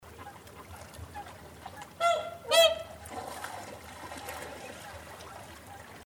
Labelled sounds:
Whooper Swan (Cygnus cygnus)
- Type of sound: call
- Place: King's Lynn and West Norfolk District, Norfolk, England, United Kingdom
- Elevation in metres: 0
- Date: 2010-01-25 12:00